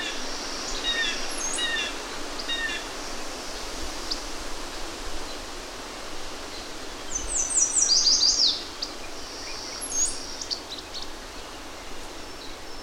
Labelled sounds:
Blue Jay (Cyanocitta cristata)
- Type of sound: call